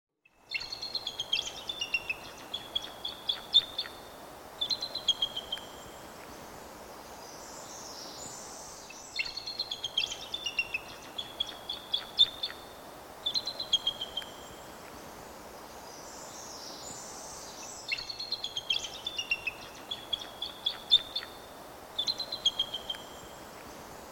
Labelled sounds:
Bald Eagle (Haliaeetus leucocephalus)
- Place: Crippen Park (near Bowen Island), Metro Vancouver, British Columbia, Canada
- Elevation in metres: 40
- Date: 1990-04-01 11:30